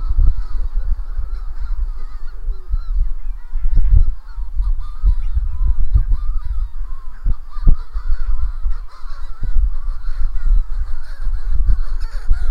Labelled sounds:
Manx Shearwater (Puffinus puffinus)